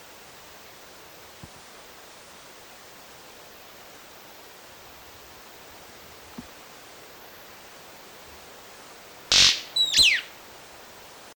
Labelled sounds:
White-collared Manakin (Manacus candei)
- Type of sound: song